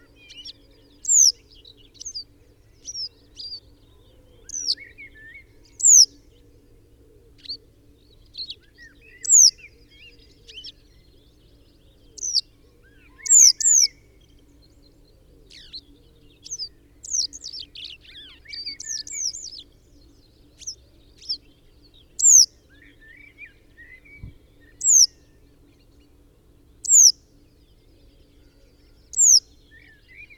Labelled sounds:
Western Yellow Wagtail (Motacilla flava)